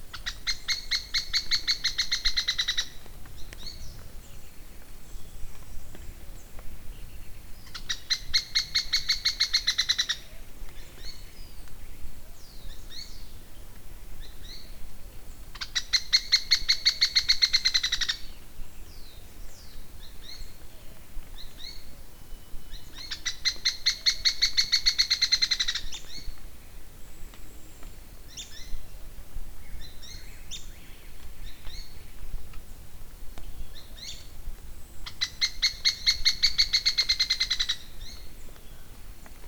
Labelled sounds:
Buff-browed Foliage-gleaner (Syndactyla rufosuperciliata)
- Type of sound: song